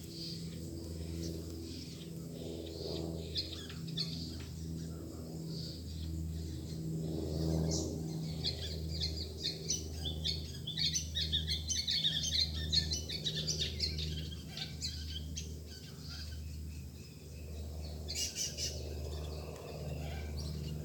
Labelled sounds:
Bar-breasted Honeyeater (Ramsayornis fasciatus)
- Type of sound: song